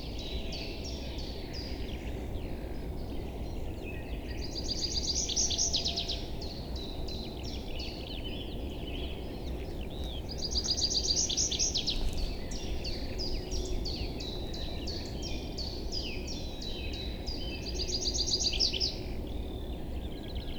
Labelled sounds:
Tree Pipit (Anthus trivialis)
- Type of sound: song